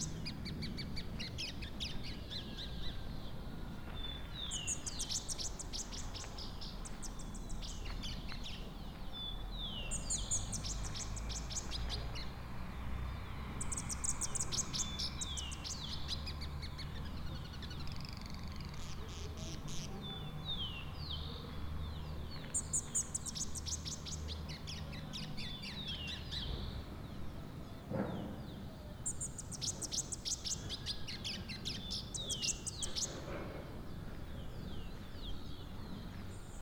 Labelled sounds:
Bright-rumped Yellow Finch (Sicalis uropigyalis)
- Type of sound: song